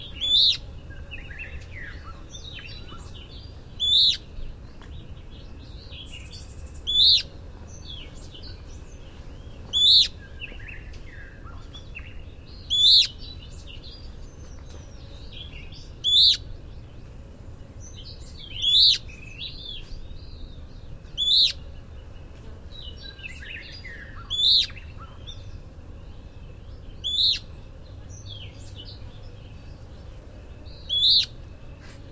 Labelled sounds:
Western Wood Pewee (Contopus sordidulus)
- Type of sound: call
- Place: Monte Alban, Oaxaca, Mexico
- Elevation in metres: 1900
- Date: 2015-06-26 10:30